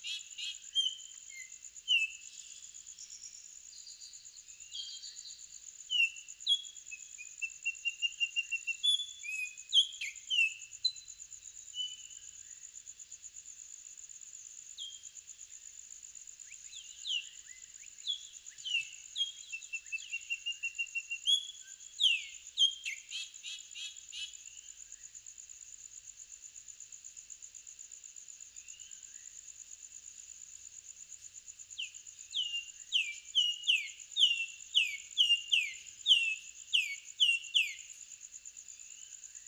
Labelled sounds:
Altamira Oriole (Icterus gularis)
- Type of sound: song